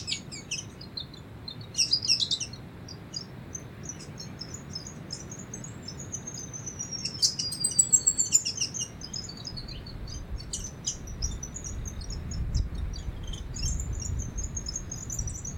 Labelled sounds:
Grey Fantail (Rhipidura albiscapa)
- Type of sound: song
- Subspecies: pelzelni
- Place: Mount Bates, Norfolk Island National Park, Norfolk Island, South Pacific Ocean, Australia
- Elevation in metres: 300
- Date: 2018-08-19 07:30